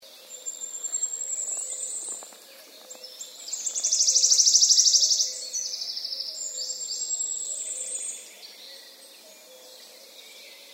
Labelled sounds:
Wood Warbler (Phylloscopus sibilatrix)
- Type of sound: song
- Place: Quinçay, Vienne, Poitou-Charentes, France
- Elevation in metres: 140
- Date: 2015-05-23 08:00
- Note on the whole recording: Mixed forest / Hardwood plot